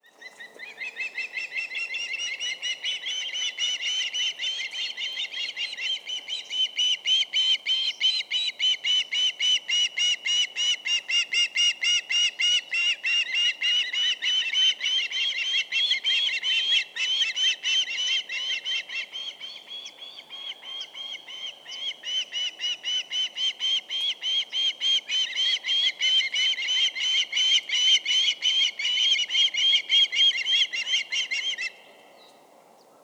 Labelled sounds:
Western Osprey (Pandion haliaetus)
- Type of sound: begging call
- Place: Degernäs, Umeå, Västerbottens län, Sweden
- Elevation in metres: 10
- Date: 2018-09-02 07:30